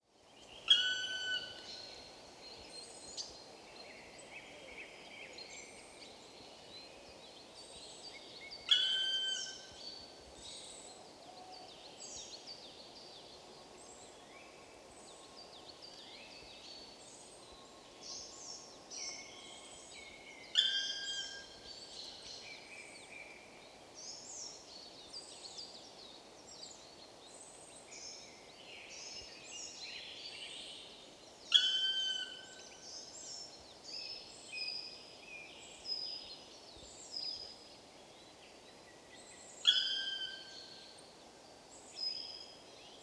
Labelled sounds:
Black Woodpecker (Dryocopus martius)
- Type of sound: call
- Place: Sainte-Colombe-sur-Guette, Aude, Occitanie, France
- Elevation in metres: 1100
- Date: 2021-02-20 16:50